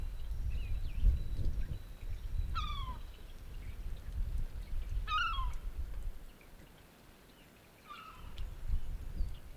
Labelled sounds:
European Herring Gull (Larus argentatus)
- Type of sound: flight call
- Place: Rùm, Highland Council, Scotland, United Kingdom
- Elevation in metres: 10
- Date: 2021-04-18 05:41